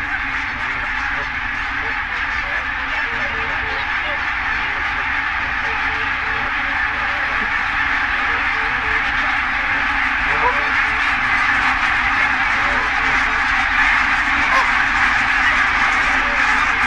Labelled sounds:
Barnacle Goose (Branta leucopsis)